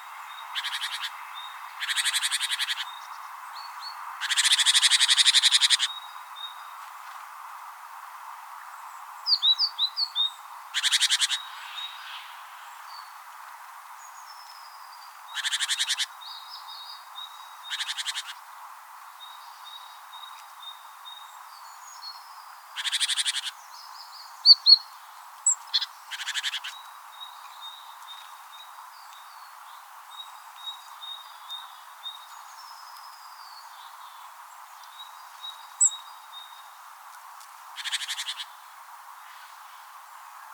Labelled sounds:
Great Tit (Parus major)
- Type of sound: call